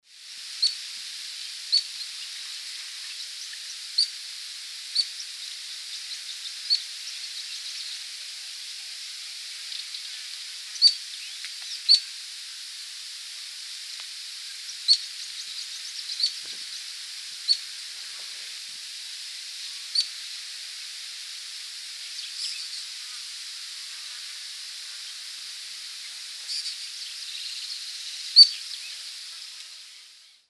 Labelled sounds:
Giant Hummingbird (Patagona gigas)
- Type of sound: song
- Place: Yali, Santo Domingo, V Region, Chile
- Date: 2006-09-23